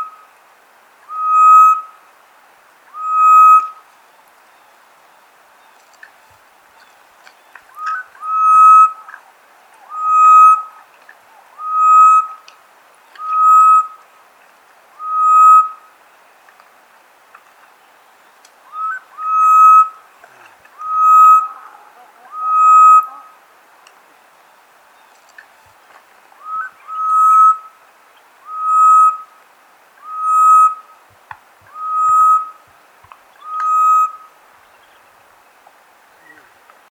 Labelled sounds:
Grey-headed Bushshrike (Malaconotus blanchoti)
- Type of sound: song